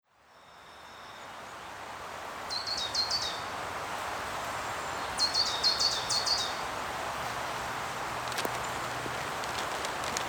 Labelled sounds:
Oak Titmouse (Baeolophus inornatus)
- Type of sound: song
- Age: adult
- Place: Orinda, Contra Costa County, California, United States
- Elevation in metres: 150
- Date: 2024-02-02 11:30
- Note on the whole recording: Single bird observed singing from an oak at the edge of a residential parking area by a perennial creek. Freeway off-ramp within 300 feet. Rain began just as I started recording